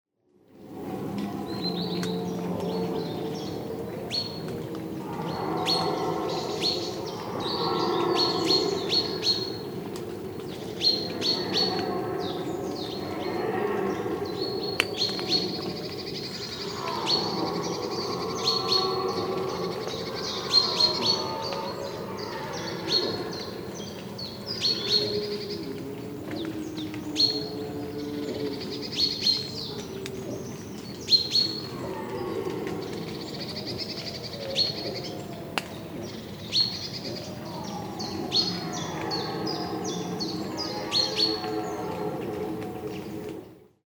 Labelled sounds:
Great Tit (Parus major)
- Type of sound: call
- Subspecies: major
- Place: Poland
- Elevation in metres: 110
- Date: 2020-09-15 07:00
- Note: The contact voice of a Great Tit, characteristic for the Central European population, in the flock phase of life - migration and wintering. Not present in the monogamous - breeding stage of life - spring and summer. In the background sounds of rutting season of European Elk and Red Deer